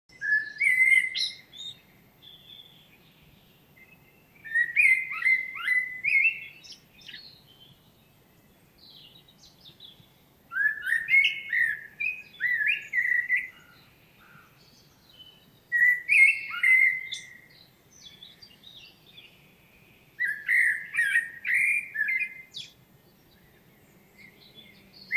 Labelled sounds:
Common Blackbird (Turdus merula)
- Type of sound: song
- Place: Brandenburg (near Spreenhagen), Brandenburg, Germany
- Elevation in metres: 40
- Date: 2017-07-16 04:24